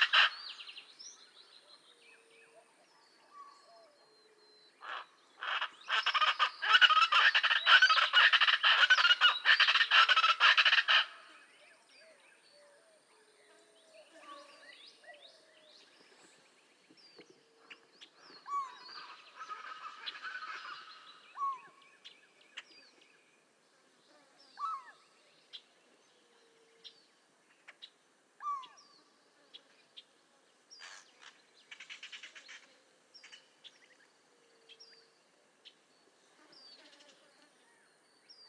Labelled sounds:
Sinaloa Crow (Corvus sinaloae)
- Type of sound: call